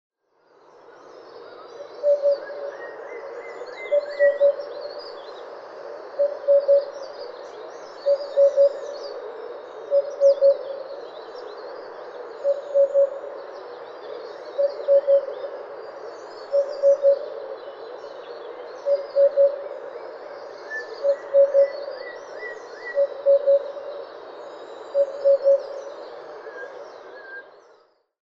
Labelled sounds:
Sunda Cuckoo (Cuculus lepidus)
- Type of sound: song
- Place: Mount Kinabalu lower slopes, Sabah, Borneo, Malaysia
- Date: 2017-02-04 06:15